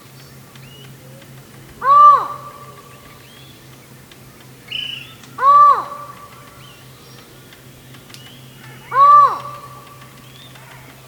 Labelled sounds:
Collared Forest Falcon (Micrastur semitorquatus)
- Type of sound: call